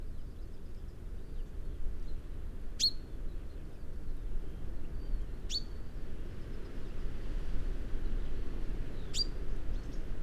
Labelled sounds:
Common Chaffinch (Fringilla coelebs)
- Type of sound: call, song
- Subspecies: coelebs
- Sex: male
- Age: adult
- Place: Ryedale District, (near West Lutton), North Yorkshire, England, United Kingdom
- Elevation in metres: 90
- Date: 2021-02-17 08:12